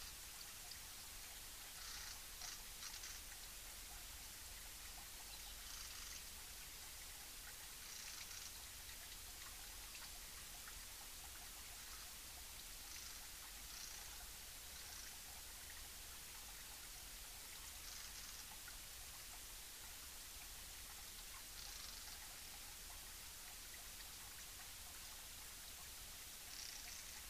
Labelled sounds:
Mistle Thrush (Turdus viscivorus)